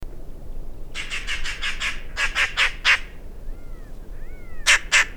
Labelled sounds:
Sickle-billed Vanga (Falculea palliata)
- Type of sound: call
- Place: Ivovona, Diana, Antsiranana Province, Madagascar
- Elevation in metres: 30
- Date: 2020-05-22 08:40